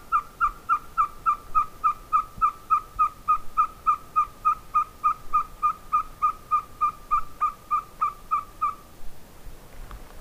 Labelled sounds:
Austral Pygmy Owl (Glaucidium nana)
- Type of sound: song